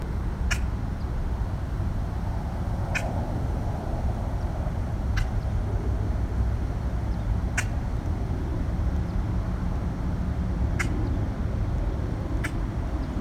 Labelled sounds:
Common Grackle (Quiscalus quiscula)
- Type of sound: call
- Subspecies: versicolor
- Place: Oklahoma City, Oklahoma County, Oklahoma, United States
- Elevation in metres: 400
- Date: 2018-10-10 08:30
- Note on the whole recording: recorded with iphone Amplified audacity, -3db Male feeding on ground